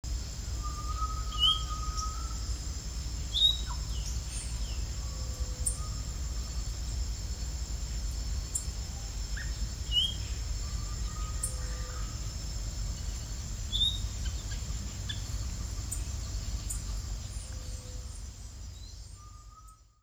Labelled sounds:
Thick-billed Euphonia (Euphonia laniirostris)
- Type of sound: call
- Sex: male
- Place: Centro de Investigación y Conservación de Río Los Amigos (CICRA), Peru
- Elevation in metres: 260
- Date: 2018-08-09 17:30